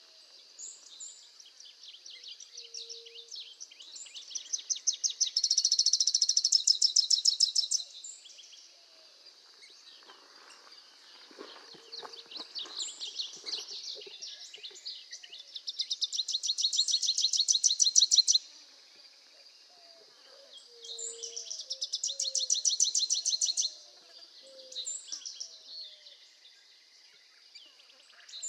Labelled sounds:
Rufous-capped Warbler (Basileuterus rufifrons)
- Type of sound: song